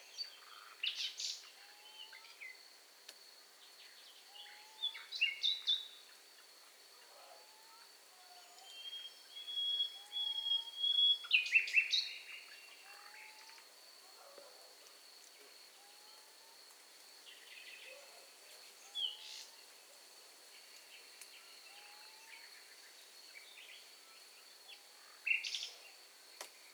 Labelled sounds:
Common Nightingale (Luscinia megarhynchos)